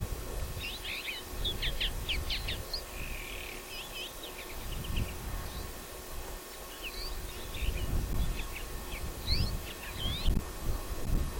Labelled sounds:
Twite (Linaria flavirostris)
- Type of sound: call, song
- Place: Haixi, Qinghai, China
- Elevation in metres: 3300
- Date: 2014-07-03 08:30
- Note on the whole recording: A Tibetan Marmot calls at 1:08